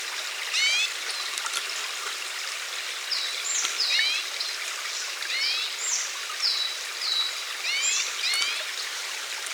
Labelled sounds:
Common Redpoll (Acanthis flammea)
- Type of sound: call
- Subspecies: flammea
- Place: Irkutsky District, Irkutskaya oblast, Russian Federation
- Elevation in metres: 550
- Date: 2019-06-17 21:00